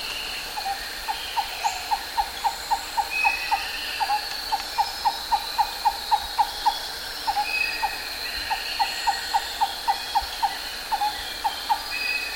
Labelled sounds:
Mountain Barbet (Psilopogon monticola)
- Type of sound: song